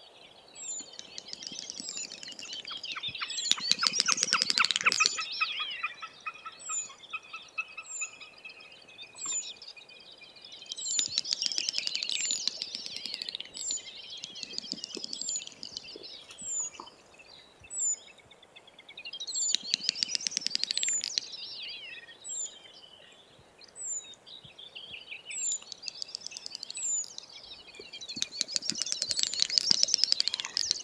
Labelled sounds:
Great Snipe (Gallinago media)
- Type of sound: lekking display male